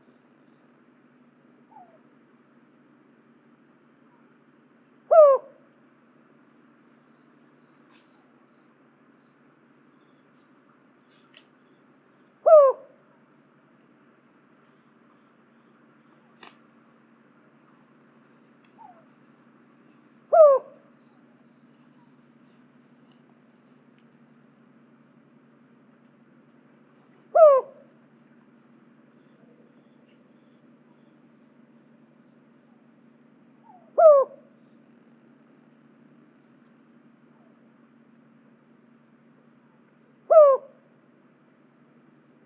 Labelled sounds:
Collared Scops Owl (Otus lettia)
- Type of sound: song